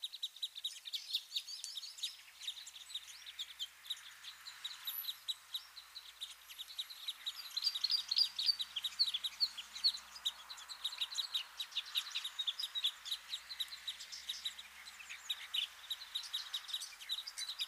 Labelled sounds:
Red Crossbill (Loxia curvirostra)